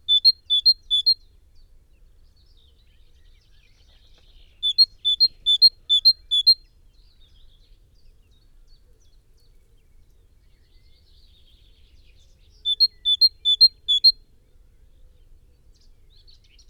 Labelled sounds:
Great Tit (Parus major)
- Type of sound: song